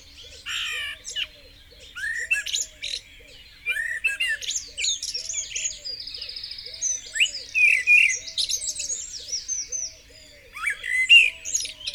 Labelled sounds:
Common Blackbird (Turdus merula)
- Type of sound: song